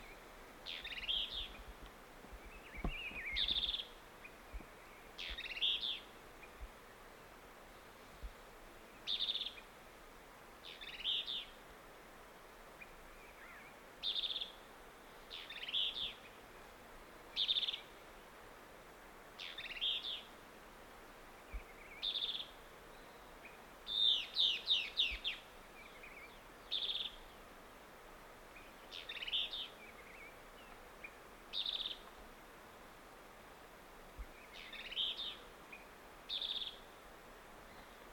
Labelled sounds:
Plain-crested Elaenia (Elaenia cristata)
- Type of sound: subsong
- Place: airstrip Cerro San Simon, Itenez, Beni Department, Bolivia
- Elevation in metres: 500
- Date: 2021-05-16 08:52
- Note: in serrado habitat, on edge of the cerro. We are not sure about ID but we think Plain-crested Elaenia, Elaenia cristata